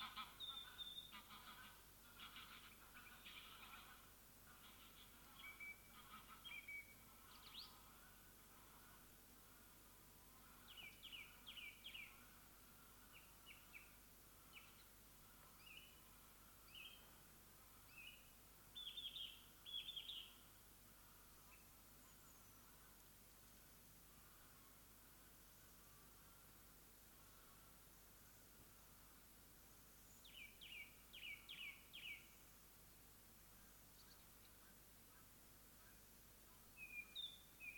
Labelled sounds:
Song Thrush (Turdus philomelos)
- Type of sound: song